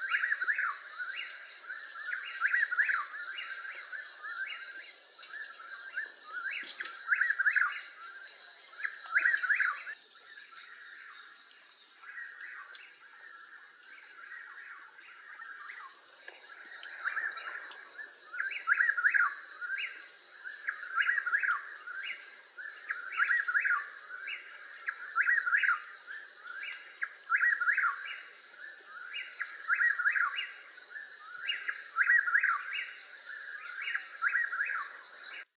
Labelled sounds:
Chuck-will's-widow (Antrostomus carolinensis)
- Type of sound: song